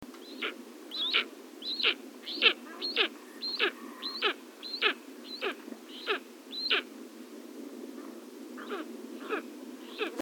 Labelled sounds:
Steppe Eagle (Aquila nipalensis)
- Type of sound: flight call
- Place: Thumrait, Dhofar, Oman
- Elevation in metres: 500
- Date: 2002-11-11 17:00